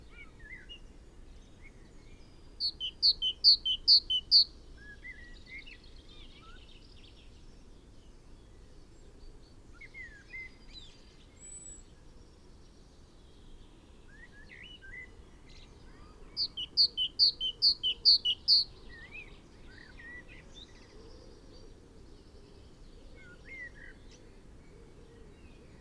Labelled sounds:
Great Tit (Parus major)
- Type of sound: call, song
- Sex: male
- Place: Ryedale District (near Helperthorpe), North Yorkshire, England, United Kingdom
- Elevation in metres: 80
- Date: 2014-04-26 07:13